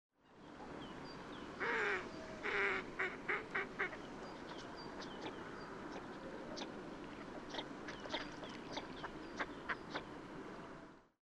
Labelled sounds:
Northern Shoveler (Spatula clypeata)
- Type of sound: call
- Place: Réserve Naturelle Du Haut Geer (near Geer), Liège, Wallonie, Belgium
- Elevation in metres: 130
- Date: 2021-01-22 15:00